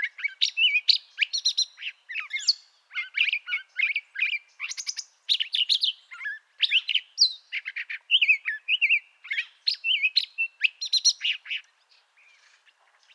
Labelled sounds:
Curve-billed Thrasher (Toxostoma curvirostre)
- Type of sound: song